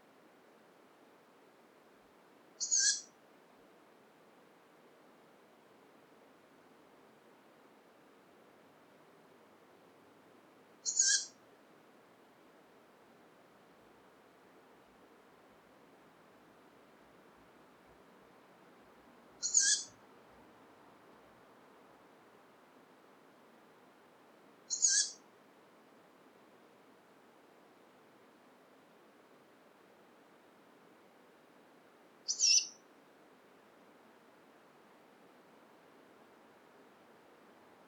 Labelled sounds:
Tawny Owl (Strix aluco)
- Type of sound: begging call